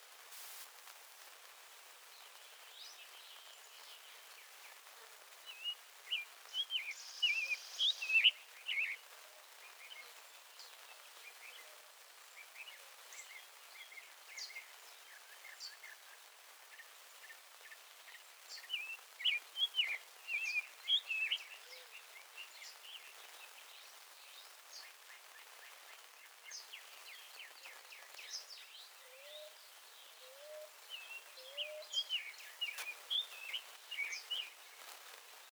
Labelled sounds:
Summer Tanager (Piranga rubra)
- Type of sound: song